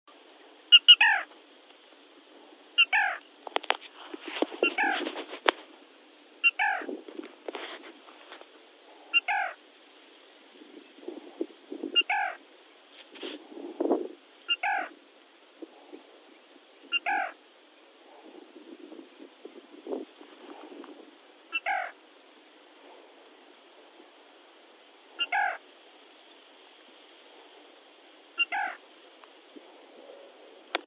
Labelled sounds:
Black Rail (Laterallus jamaicensis)
- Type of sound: call
- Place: Freeport, Brazoria County, Texas, United States
- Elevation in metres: 0
- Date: 2015-03-15 10:00
- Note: black rail calling from wet bluestem grass field. The bird was in a small stand of switch grass. The recording has been run through a highpass filter set at 300 Hz to reduce wind noise. The volume was them maximized. All modifications were made in Goldwave 6.10. The call is a variation on the classic "ki ki ki doo" call. The initial recording was made on an iPhone using the voice memo app